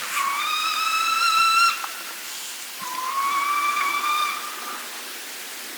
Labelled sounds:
Northern Saw-whet Owl (Aegolius acadicus)
- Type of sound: Wail, alarm call
- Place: Bridgeport State Park, Okanogan County, Washington, United States
- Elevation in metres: 300
- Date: 2018-12-30 06:30
- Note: Bird unseen in pines in campground responding to playback of tooting calls. possibly the same bird as XC450313